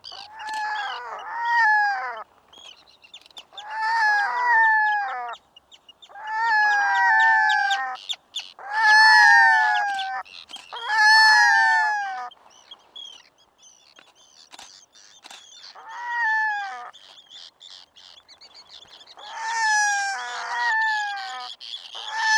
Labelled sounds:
Red-throated Loon (Gavia stellata)
- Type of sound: song
- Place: Reykhólar, Westfjords Region, Iceland
- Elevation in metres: 10
- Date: 2018-07-18 23:00